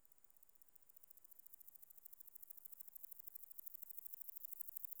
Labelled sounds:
Common Green Grasshopper (Omocestus viridulus)
- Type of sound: calling song
- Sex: male
- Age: adult
- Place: Staverdense leemputten, 25VI2019, Netherlands
- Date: 2019-06-29 19:55
- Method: studio recording